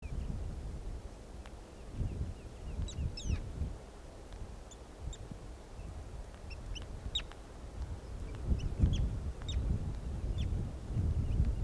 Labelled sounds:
Arctic Tern (Sterna paradisaea)
- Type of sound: flight call
- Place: Surgutsky District, Khanty-Mansiyskiy avtonomnyy okrug, Russian Federation
- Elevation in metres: 60
- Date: 2018-05-29 07:00